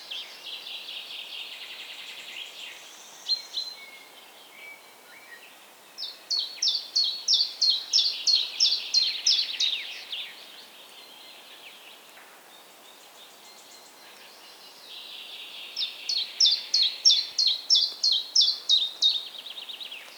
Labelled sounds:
Common Chiffchaff (Phylloscopus collybita)
- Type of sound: song